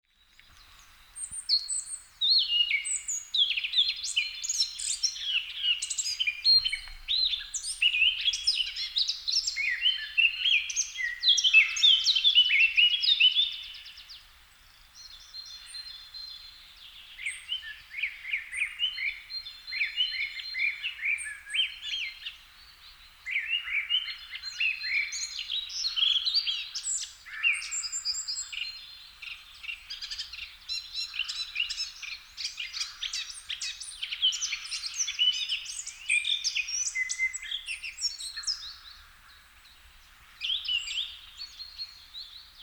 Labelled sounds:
Eurasian Blackcap (Sylvia atricapilla)
- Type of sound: song
- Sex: male
- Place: Gmina Lipowiec Kościelny (near Krępa), Mława County, Masovian Voivodeship, Poland
- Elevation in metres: 150
- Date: 2014-04-23 10:00